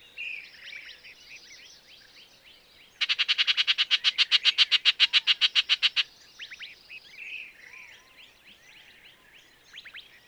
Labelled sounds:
Bullock's Oriole (Icterus bullockii)